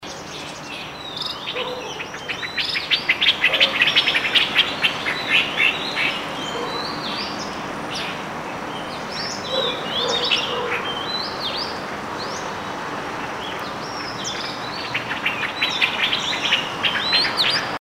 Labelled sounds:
Streak-eared Bulbul (Pycnonotus conradi)
- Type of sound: call
- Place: Pakarung Guest House, Muang Phetchaburi, Thailand
- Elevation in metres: 5
- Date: 2012-01-23